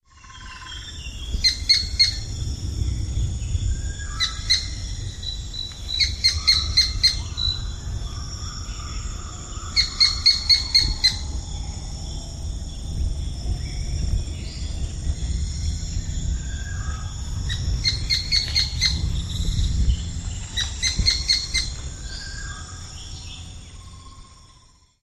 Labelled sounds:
Rufous Piculet (Sasia abnormis)
- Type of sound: call
- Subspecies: abnormis
- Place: Johor, Panti Forest Reserve, Bunker Trail, Malaysia
- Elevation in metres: 30
- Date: 2012-12-31 08:00